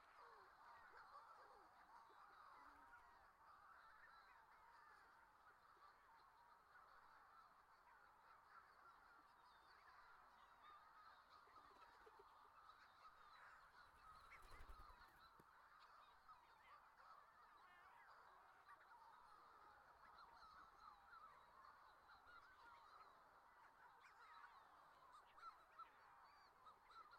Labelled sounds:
Manx Shearwater (Puffinus puffinus)
- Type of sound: call, wing beats
- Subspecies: puffinus
- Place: Isle of Rum, Scotland, United Kingdom
- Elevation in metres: 650
- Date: 2021-07-11 00:30